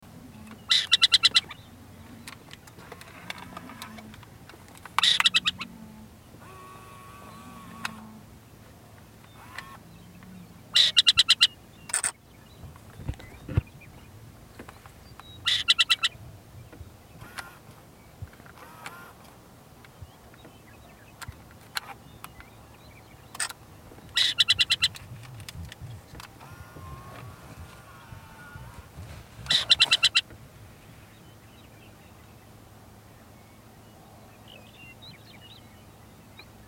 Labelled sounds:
Burrowing Owl (Athene cunicularia)
- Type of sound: Camera zoom/shutter, alarm call
- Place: Calipatria, Imperial County, California, United States
- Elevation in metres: -70
- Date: 2018-05-19 06:30
- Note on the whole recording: Using my car as a blind I drove along an irrigation ditch that the owls had a burrow in the bank of. It was a family group of 5. The adult on the far bank gave the alert call as two others watched me close. Two other juveniles ducked back into the burrow. I was 25 feet away and shot off a few photos. Habitat is totally agriculture